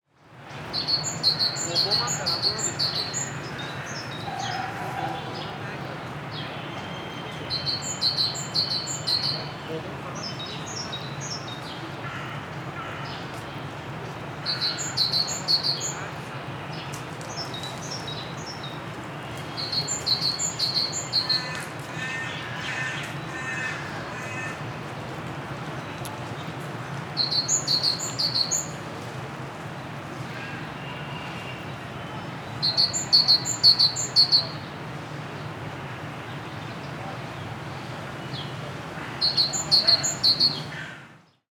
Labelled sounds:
Great Tit (Parus major)
- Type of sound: song
- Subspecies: blanfordi
- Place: Park-e Shahr, Tehran, Tehran Province, Iran
- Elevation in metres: 1200
- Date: 2022-04-17 10:35